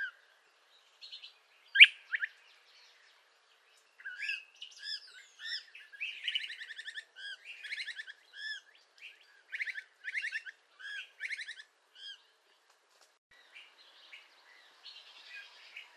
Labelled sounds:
Brown-crested Flycatcher (Myiarchus tyrannulus)
- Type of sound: call